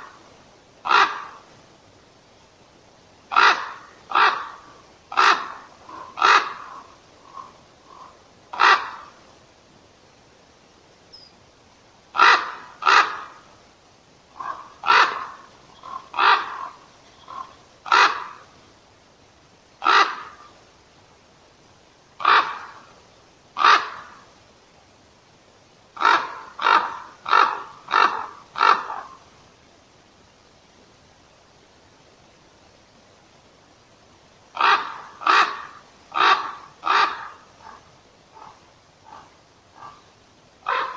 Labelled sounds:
Northern Raven (Corvus corax)
- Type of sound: call